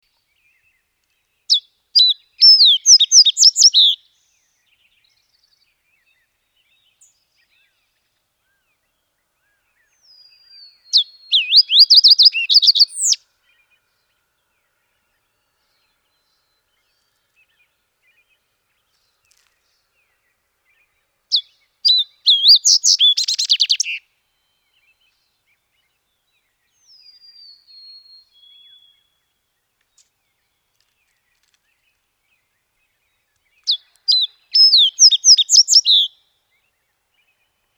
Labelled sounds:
Sooty Fox Sparrow (Passerella unalaschcensis)
- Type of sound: song
- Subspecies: sinuosa
- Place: Skyline Drive, Homer, Kenai Peninsula, Alaska, United States
- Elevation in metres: 320
- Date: 2013-05-21 05:00
- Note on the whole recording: natural vocalization; song from a bird perched low in an alder, at the edge of a fairly open spruce-alder bog